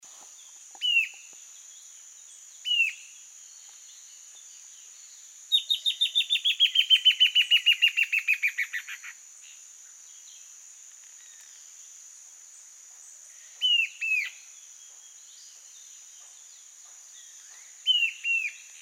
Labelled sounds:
Ash-breasted Antbird (Myrmoborus lugubris)
- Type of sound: call, song
- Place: Isla Islandia, Loreto, Peru
- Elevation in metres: 80
- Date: 2013-07-31 08:30